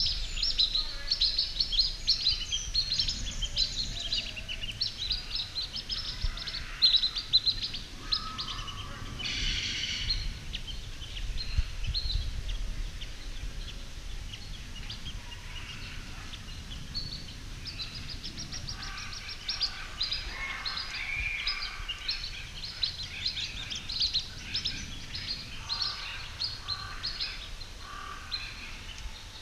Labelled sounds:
Pygmy Nuthatch (Sitta pygmaea)
- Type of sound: call
- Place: Cuyamaca State Park, CA, United States
- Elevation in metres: 1000
- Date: 2007-02-20 14:50
- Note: ID certainty 100%. (Archiv. tape 501 side A track 12 seq. A)